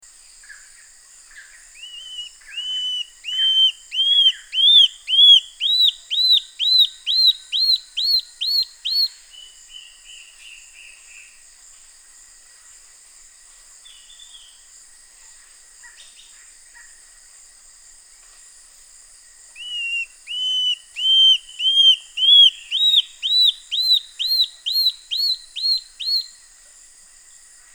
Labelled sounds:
Grey Antwren (Myrmotherula menetriesii)
- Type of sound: song
- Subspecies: pallida
- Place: Mitu, Vaupes, Colombia
- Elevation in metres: 190
- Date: 2011-06-13 13:30
- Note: response to playback from a male bird in a large mixed flock